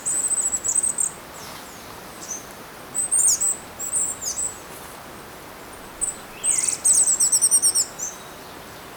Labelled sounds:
Coal Tit (Periparus ater)
- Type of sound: call
- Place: Mount Sylvia, Taiwan
- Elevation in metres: 2200
- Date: 2020-06-23 04:30